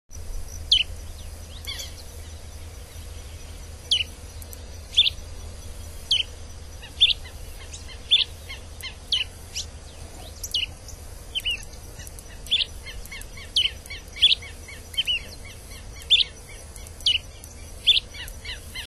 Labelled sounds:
Bran-colored Flycatcher (Myiophobus fasciatus)
- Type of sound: song
- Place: Salto, Uruguay
- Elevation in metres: 50
- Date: 2014-11-08 09:30